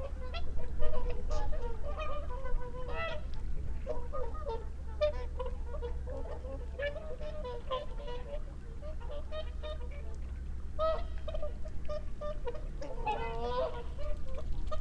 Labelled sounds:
Whooper Swan (Cygnus cygnus)